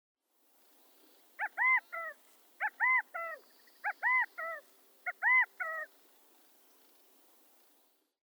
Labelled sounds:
California Quail (Callipepla californica)
- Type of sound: song
- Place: Hollenbeck Canyon Trail, Jamul, San Diego County, California, United States
- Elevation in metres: 240
- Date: 2011-03-24 09:24